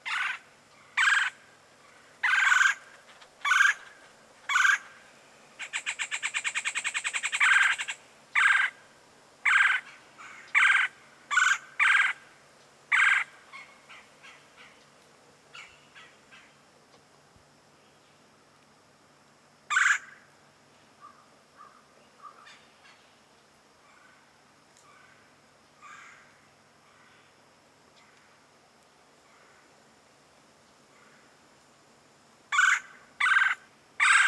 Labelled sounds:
Red-bellied Woodpecker (Melanerpes carolinus)